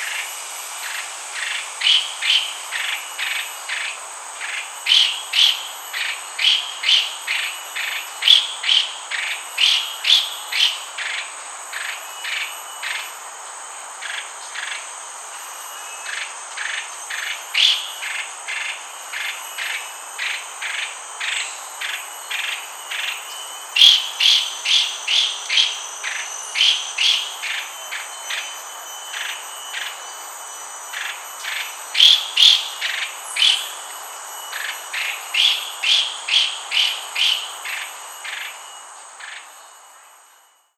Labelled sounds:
Asian Red-eyed Bulbul (Pycnonotus brunneus)
- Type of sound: call